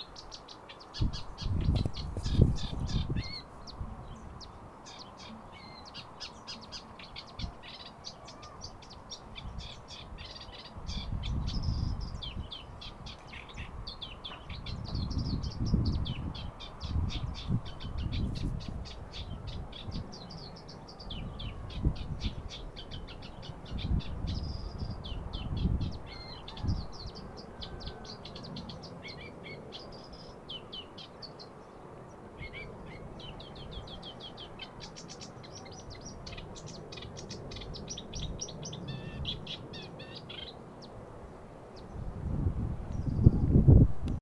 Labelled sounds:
African Reed Warbler (Acrocephalus baeticatus)
- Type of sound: song